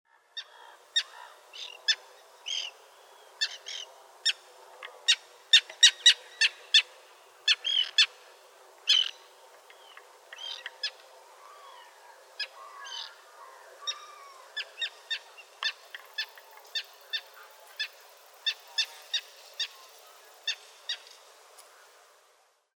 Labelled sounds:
Common Tern (Sterna hirundo)
- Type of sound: call
- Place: Ouddorp, Goeree-Overflakkee, Zuid-Holland, Netherlands
- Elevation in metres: 0
- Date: 2019-08-04 08:30